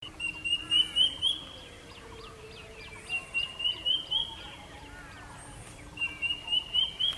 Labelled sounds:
Square-tailed Drongo-Cuckoo (Surniculus lugubris)
- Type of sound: song
- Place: Bazarghat F.V., Karimganj, Assam, India
- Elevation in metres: 50
- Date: 2015-03-08 08:30
- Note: Edge of forest. Solitary bird perched on top branch of tree